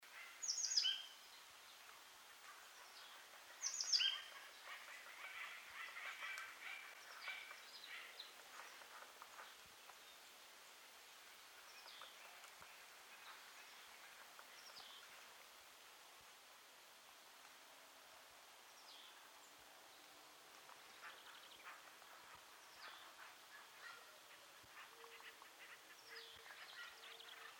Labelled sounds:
Oak Titmouse (Baeolophus inornatus)
- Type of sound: call, song
- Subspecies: affabilis
- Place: Middle Peak, San Diego, California, United States
- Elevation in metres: 1500
- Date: 1998-05-19